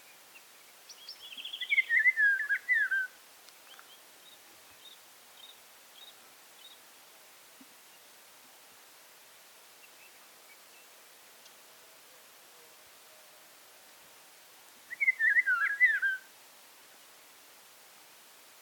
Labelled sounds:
Herero Chat (Namibornis herero)
- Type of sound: song